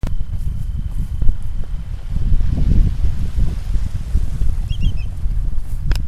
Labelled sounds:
Greater Yellowlegs (Tringa melanoleuca)
- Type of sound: call
- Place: Halifax, Halifax Regional Municipality, Nova Scotia, Canada
- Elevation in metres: 0
- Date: 2017-09-18 17:30